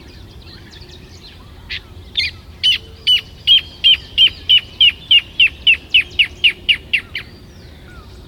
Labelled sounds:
Greater Thornbird (Phacellodomus ruber)
- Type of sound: song
- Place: Victoria, Entre Ríos, Argentina
- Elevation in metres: 10
- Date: 2018-10-15 07:30